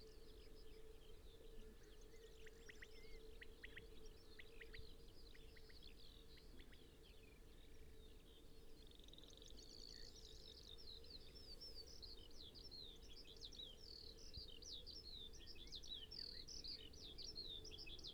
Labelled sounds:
Eurasian Skylark (Alauda arvensis)
- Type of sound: song
- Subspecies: arvensis
- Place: Ryedale District (near West Lutton), North Yorkshire, England, United Kingdom
- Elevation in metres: 120
- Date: 2023-06-12 06:06